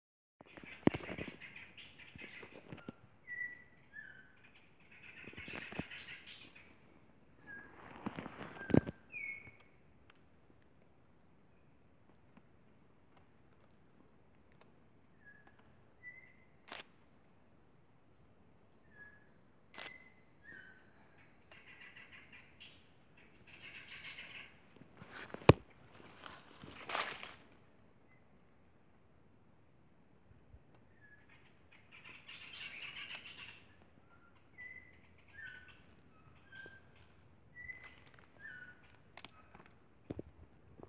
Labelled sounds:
Sooty Ant Tanager (Habia gutturalis)
- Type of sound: call, song
- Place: El Paujil ProAves reserve, Colombia
- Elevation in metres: 240
- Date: 2016-07-22 16:00